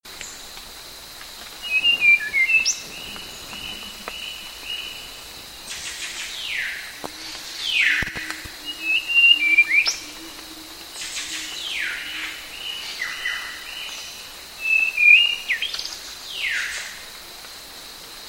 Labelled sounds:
Sulawesi Blue Flycatcher (Cyornis omissus)
- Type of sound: song
- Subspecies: omissus
- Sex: male
- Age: adult
- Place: Lore Lindu National Park, Sulawesi, Indonesia
- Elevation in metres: 1900
- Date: 2016-07-27 10:30